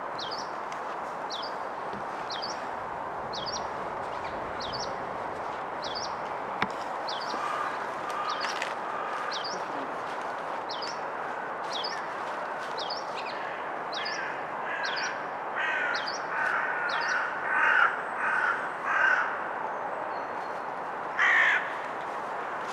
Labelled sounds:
Hume's Leaf Warbler (Phylloscopus humei)
- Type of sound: call
- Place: İstanbul, Kadıköy, İstanbul, Turkey
- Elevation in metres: 40
- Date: 2023-03-13 17:00
- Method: in the hand